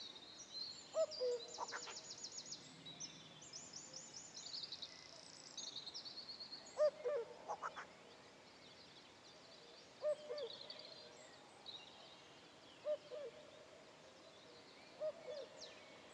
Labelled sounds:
Common Cuckoo (Cuculus canorus)
- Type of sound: call, song
- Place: Poigny-la-Forêt, Yvelines, Île-de-France, France
- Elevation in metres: 150
- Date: 2021-04-23 08:00